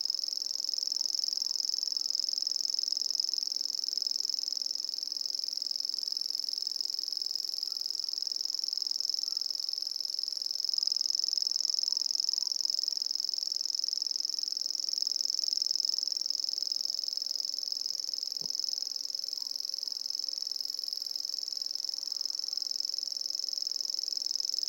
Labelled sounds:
Common Grasshopper Warbler (Locustella naevia)
- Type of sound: song